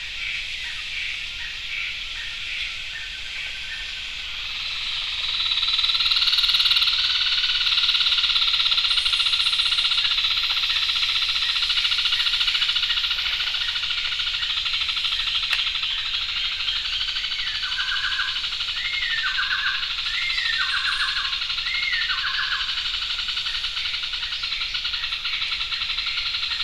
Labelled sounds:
Bamboo Foliage-gleaner (Anabazenops dorsalis)
- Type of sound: rattle
- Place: Rio Cristalino Jungle Lodge, Mato Grosso, Brazil
- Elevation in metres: 200
- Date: 2005-07-22 09:00
- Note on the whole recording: ID certainty 100%. (Archiv. tape 373 side A track 12 seq. A)